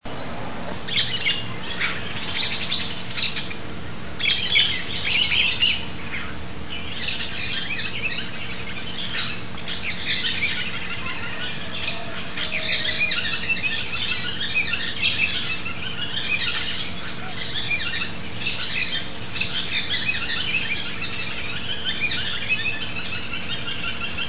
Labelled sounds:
Yellow-chevroned Parakeet (Brotogeris chiriri)
- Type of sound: call, song
- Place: Serra de Baturité, Ceará, Brazil
- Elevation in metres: 850
- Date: 2006-10-19